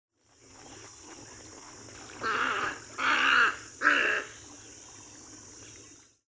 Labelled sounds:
Tricolored Heron (Egretta tricolor)
- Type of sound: call
- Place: Orlando Wetlands, Christmas, Orange County, Florida, United States
- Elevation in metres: 0
- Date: 2013-07-07 06:30